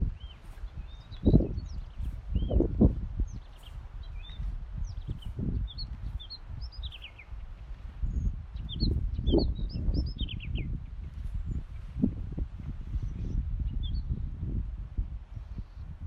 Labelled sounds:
Blyth's Reed Warbler (Acrocephalus dumetorum)
- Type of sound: song
- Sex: male
- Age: adult
- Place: Spurn Point, East Riding of Yorkshire, England, United Kingdom
- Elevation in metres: 5
- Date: 2020-06-12 07:30
- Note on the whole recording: - Noise reduction filter applied - Singing from Sea Buckthorn